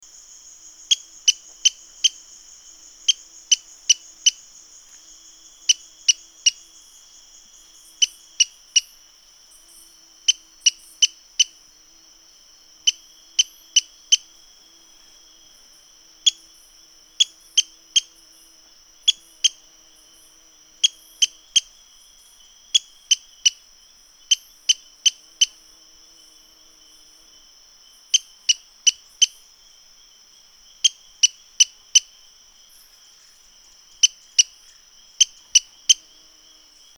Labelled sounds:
Scale-crested Pygmy Tyrant (Lophotriccus pileatus)
- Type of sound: call
- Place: RNA Arrierito Antioqueño, Anorí, Antioquia, Colombia
- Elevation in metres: 1400
- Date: 2011-06-17 16:00